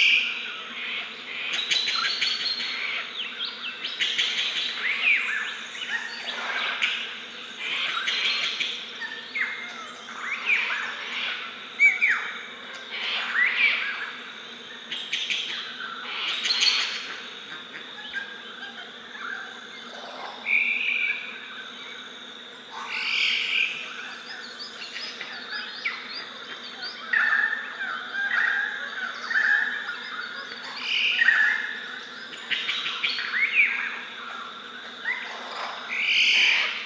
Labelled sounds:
Superb Lyrebird (Menura novaehollandiae)
- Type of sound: song